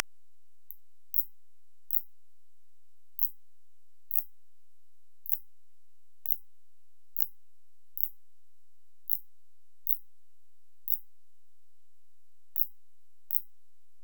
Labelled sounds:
Mediterranean Katydid (Phaneroptera nana)
- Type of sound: ? calling song
- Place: Baden-Württemberg, Heidelberg, 28 vii 2018, coll. Martina Heller, location:, Germany
- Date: 2019-08-07 20:24